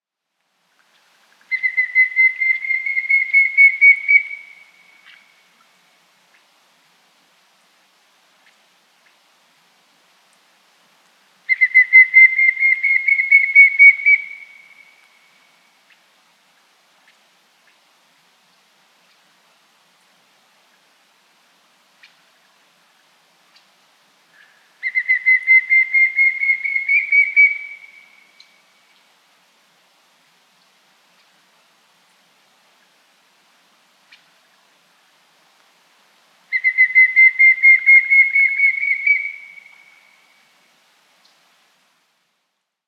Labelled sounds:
Pallid Cuckoo (Cacomantis pallidus)
- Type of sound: song
- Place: Tibooburra, New South Wales, Australia
- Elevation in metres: 180
- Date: 2016-09-06 03:30